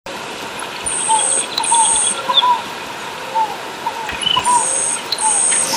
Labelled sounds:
Yellow-browed Sparrow (Ammodramus aurifrons)
- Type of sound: song
- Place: Estreito, Maranhão Fazenda Posse, Brazil
- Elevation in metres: 300
- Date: 2018-07-14 6:49